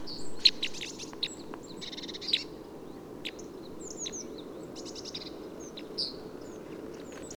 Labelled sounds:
Red Crossbill (Loxia curvirostra)
- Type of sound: flight call
- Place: Werdauer Forst, Sachsen, Germany
- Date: 2018-02-02
- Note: type C